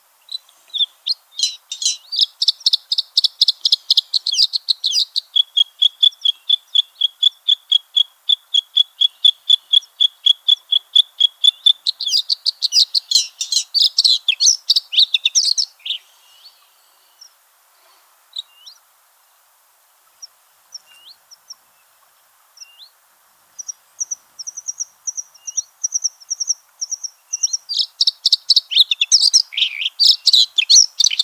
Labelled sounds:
Bluethroat (Luscinia svecica)
- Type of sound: song